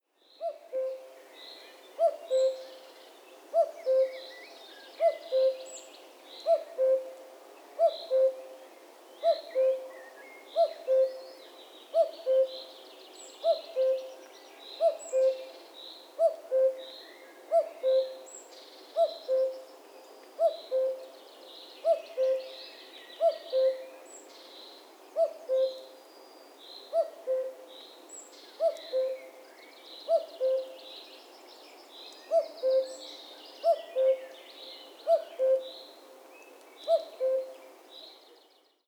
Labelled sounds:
Common Cuckoo (Cuculus canorus)
- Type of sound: song
- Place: ROD Browarnik (near Tychy), Tychy, śląskie, Poland
- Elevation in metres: 260
- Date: 2020-05-22 20:12
- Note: The same bird as XC560812. Mixed forest, high pass filter 300 Hz 48 dB, ZOOM H1n